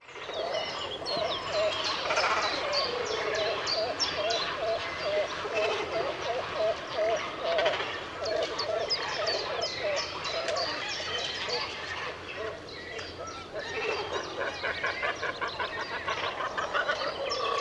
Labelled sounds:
Great Cormorant (Phalacrocorax carbo)
- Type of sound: begging call, call
- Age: adult, nestling
- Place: Castricum, Castricum, North Holland, Netherlands
- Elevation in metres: 0
- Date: 2020-04-05 8:16